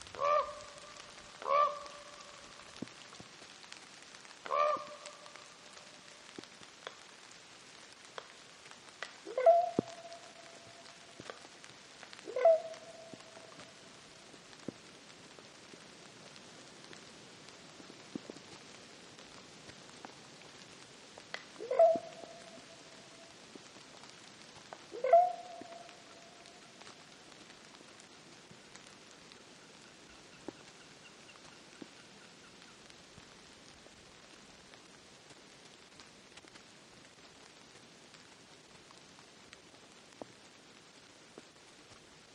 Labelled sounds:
Northern Raven (Corvus corax)
- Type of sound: call